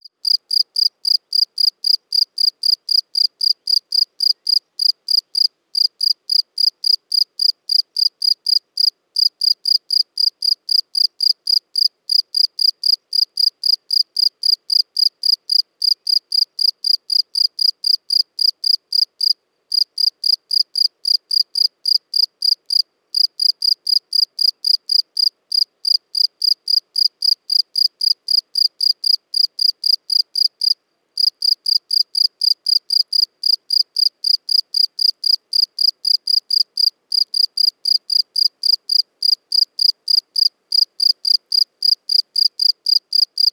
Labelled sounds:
Field Cricket (Gryllus campestris)
- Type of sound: calling song
- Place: Mouzieys-Panens, Tarn, Occitanie, France
- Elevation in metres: 180
- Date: 2024-04-20 17:25